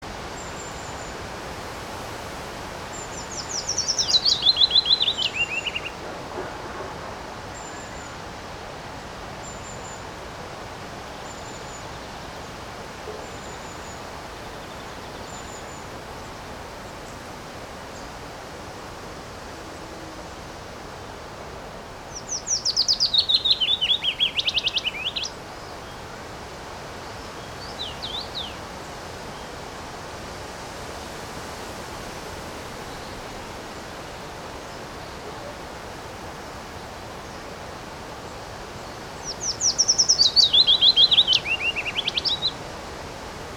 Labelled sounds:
Willow Warbler (Phylloscopus trochilus)
- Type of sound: song
- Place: Viktoriya, gorod Cheboksary, Chuvashia, Russian Federation
- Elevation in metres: 120
- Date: 2020-05-20 16:00